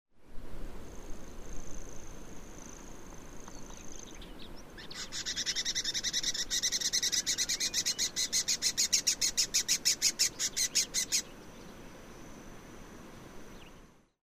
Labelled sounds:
Common Grasshopper Warbler (Locustella naevia)
- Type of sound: call
- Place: Ile Alatau NP--Kaskelen Valley, Kazakhstan
- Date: 2023-05-17 11:00
- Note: Agressive call